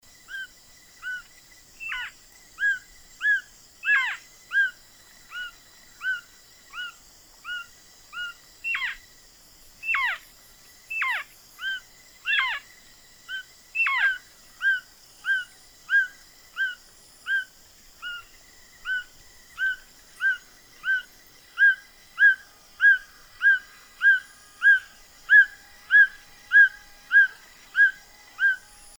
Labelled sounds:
Black Bushbird (Neoctantes niger)
- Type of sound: call, song
- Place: Mitu, Vaupes, Colombia
- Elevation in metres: 190
- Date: 2011-06-12 13:00
- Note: very quiet calls (from the female) and song (from the male), in response to playback. Playback of these calls produced a stronger reaction than playback of the song